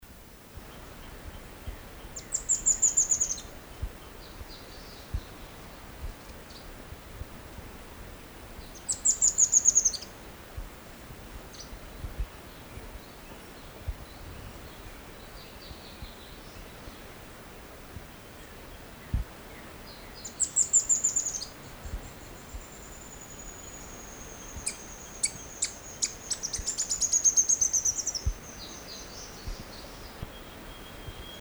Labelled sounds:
Red-faced Spinetail (Cranioleuca erythrops)
- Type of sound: song
- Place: 4km SE Maldonado, Carchi, Ecuador
- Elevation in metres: 1900
- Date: 1997-08-02 07:20
- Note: Natural song from a pair at edge of pasture